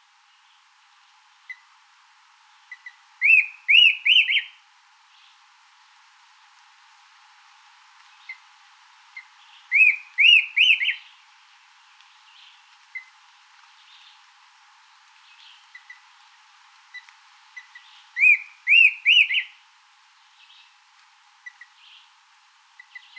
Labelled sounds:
Rufous-tailed Attila (Attila phoenicurus)
- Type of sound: song